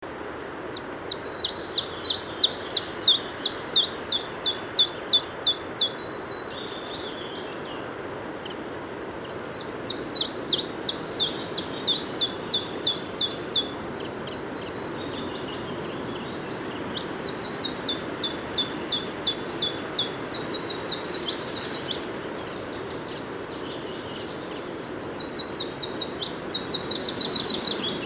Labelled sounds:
Common Chiffchaff (Phylloscopus collybita)
- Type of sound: song
- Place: Västerplana, Kinnekulle, Västergötland, Sweden
- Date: 2009-05-10 09:00
- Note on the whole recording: Divergent song in strong wind